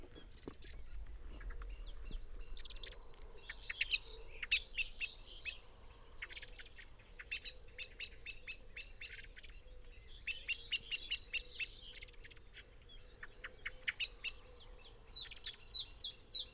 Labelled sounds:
Common Blackbird (Turdus merula)
- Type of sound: alarm call, begging call, call
- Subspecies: merula
- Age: adult, juvenile
- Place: Ryedale District (near Helperthorpe), North Yorkshire, England, United Kingdom
- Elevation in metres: 80
- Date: 2022-05-31 06:46